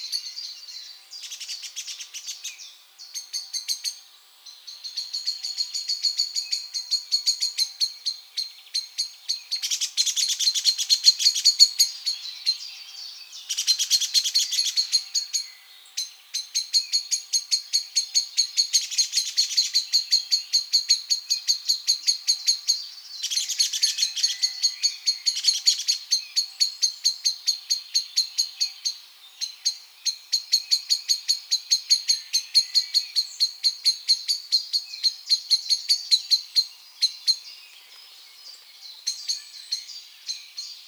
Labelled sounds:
Common Blackbird (Turdus merula)
- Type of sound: alarm call